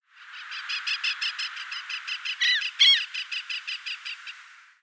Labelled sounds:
Southern Lapwing (Vanellus chilensis)
- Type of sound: alarm call, call
- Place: Desembocadura Estero La Palmilla (Cahuil), Chile
- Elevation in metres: 0
- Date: 2019-01-27 06:00